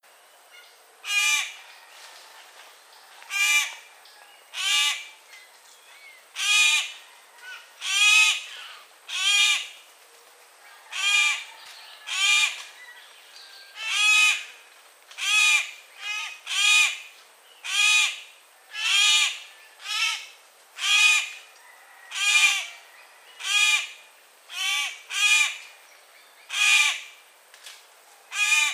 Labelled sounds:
Black-chested Jay (Cyanocorax affinis)
- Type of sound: call
- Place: Mana Dulce, Cundinamarca, Colombia
- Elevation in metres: 380
- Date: 2018-07-22 14:30